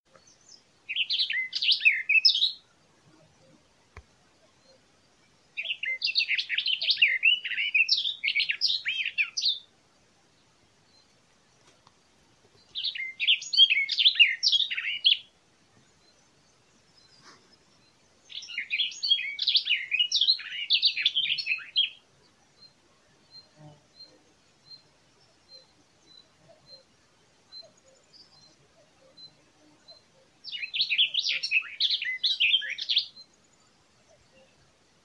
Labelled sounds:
Barred Warbler (Curruca nisoria)
- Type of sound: song
- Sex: male
- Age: adult
- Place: Donji Andrijevci, Općina Donji Andrijevci, Brodsko-posavska županija, Croatia
- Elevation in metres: 90
- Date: 2021-06-11 09:00